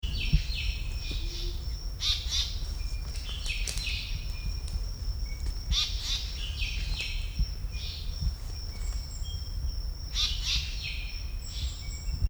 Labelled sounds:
Spot-winged Monarch (Symposiachrus guttula)
- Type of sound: call
- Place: Varirata National Park, National Capital District, Papua New Guinea
- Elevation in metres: 850
- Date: 2017-07-22 10:30